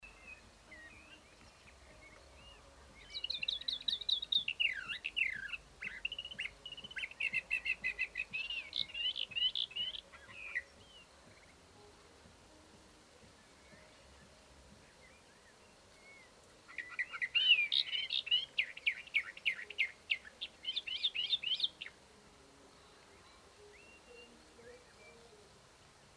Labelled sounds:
Eastern Orphean Warbler (Curruca crassirostris)
- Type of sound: song
- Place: Kolan, Općina Pag, Zadarska županija, Croatia
- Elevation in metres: 30
- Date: 2015-06-02 18:30